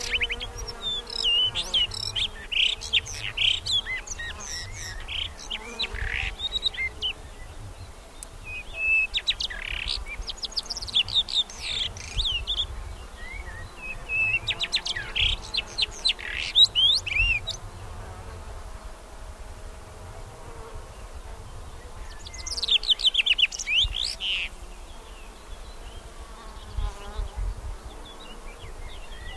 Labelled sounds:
Common Rock Thrush (Monticola saxatilis)
- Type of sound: song